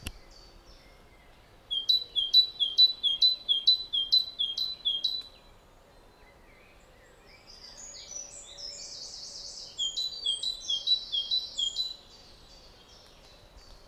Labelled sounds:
Great Tit (Parus major)
- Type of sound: song
- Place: Agneaux, Manche, Normandie, France
- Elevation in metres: 30
- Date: 2020-04-28 09:00